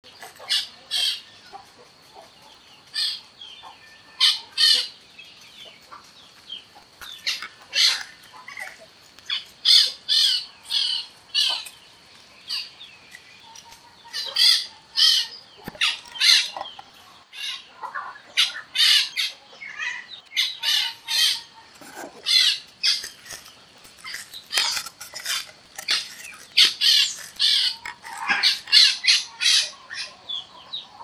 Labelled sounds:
Peach-fronted Parakeet (Eupsittula aurea)
- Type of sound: song
- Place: Reserva do Setor Sítio de Recreio Caraíbas-Goiânia, Goiás, Brazil
- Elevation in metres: 750
- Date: 2018-10-04 8:40